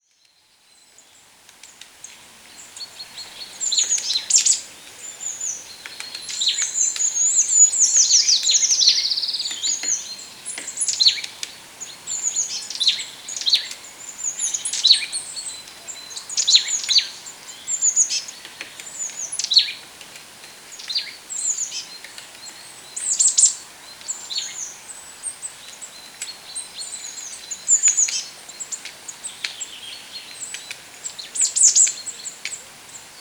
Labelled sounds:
Marsh Tit (Poecile palustris)
- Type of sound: call
- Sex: female, male
- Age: adult
- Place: Viborg, Viborg Municipality, Central Denmark Region, Denmark
- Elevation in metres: 10
- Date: 2023-03-12 11:32
- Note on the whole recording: Presumably a pair, judging from their behaviour, foraging in a beech